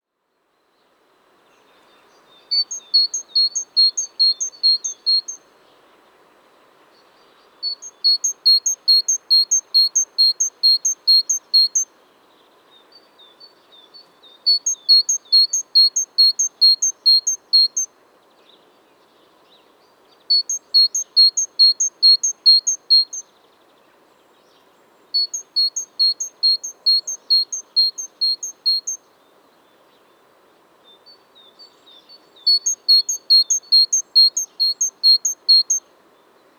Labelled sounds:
Great Tit (Parus major)
- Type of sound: song
- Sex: male
- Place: Tartu, Tartu City, Tartu maakond, Estonia
- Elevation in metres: 70
- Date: 2023-03-02 08:00